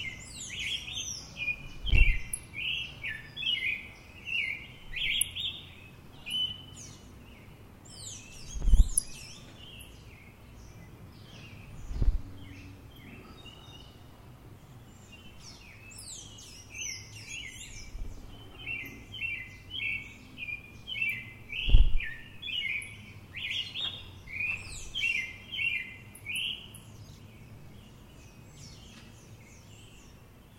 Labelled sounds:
Black-billed Thrush (Turdus ignobilis)
- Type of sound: dawn song